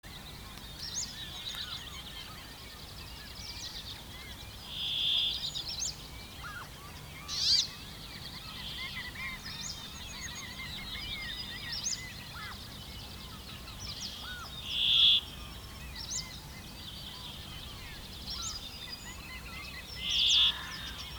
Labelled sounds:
Brambling (Fringilla montifringilla)
- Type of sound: call, song
- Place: Zapolyarnyy rayon, Nenetskiy, Russian Federation
- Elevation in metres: 0
- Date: 2017-06-22 23:00